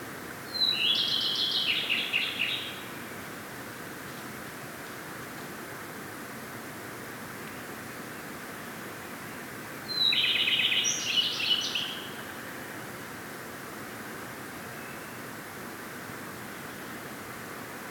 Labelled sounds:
Common Redstart (Phoenicurus phoenicurus)
- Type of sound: song